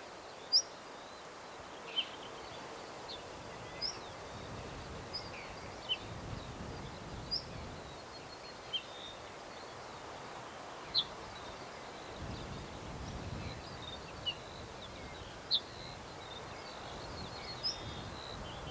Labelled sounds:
Ortolan Bunting (Emberiza hortulana)